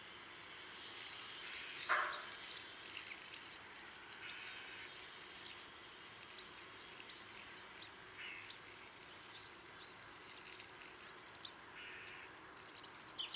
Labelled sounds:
Zitting Cisticola (Cisticola juncidis)
- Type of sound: song